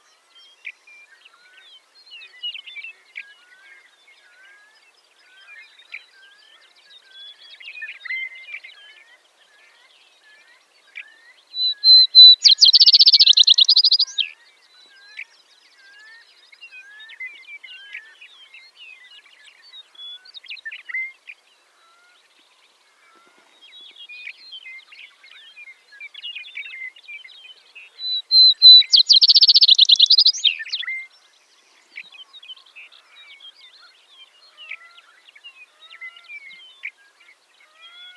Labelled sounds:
Vesper Sparrow (Pooecetes gramineus)
- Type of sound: song